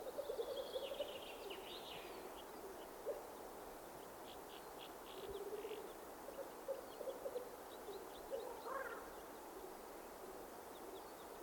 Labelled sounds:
Black Grouse (Lyrurus tetrix)
- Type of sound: song
- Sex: male
- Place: Abernethy Forest, Scotland, United Kingdom
- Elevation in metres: 370
- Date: 2021-03-23 11:30